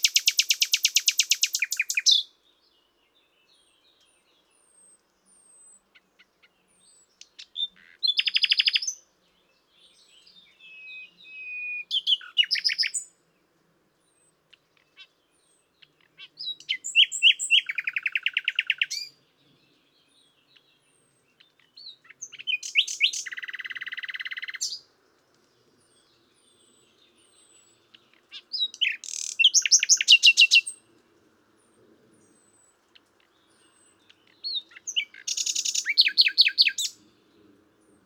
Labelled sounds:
Common Nightingale (Luscinia megarhynchos)
- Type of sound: song